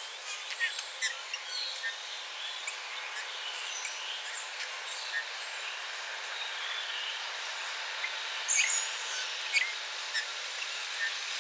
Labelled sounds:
Eurasian Bullfinch (Pyrrhula pyrrhula)